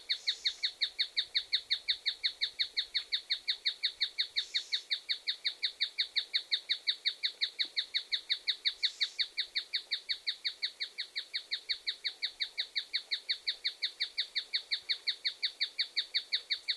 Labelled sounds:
Mouse-colored Tapaculo (Scytalopus speluncae)
- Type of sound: song